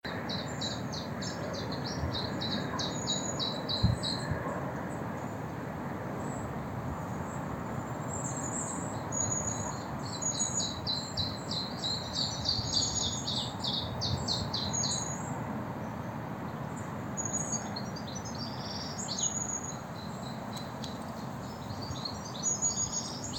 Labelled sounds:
Iberian Chiffchaff (Phylloscopus ibericus)
- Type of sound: song
- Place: Oviedo (near Soto de Ribera), Asturias, Principado de Asturias, Spain
- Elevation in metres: 120
- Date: 2020-07-05 15:45
- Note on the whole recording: Grabado en bosque de ribera